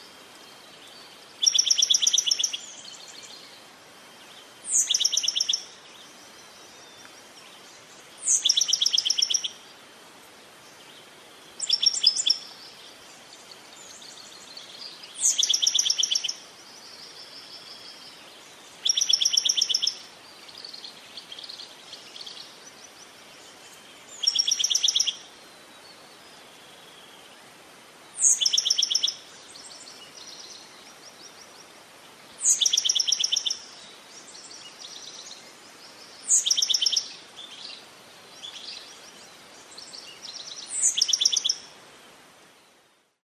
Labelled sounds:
Tumbes Sparrow (Rhynchospiza stolzmanni)
- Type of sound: song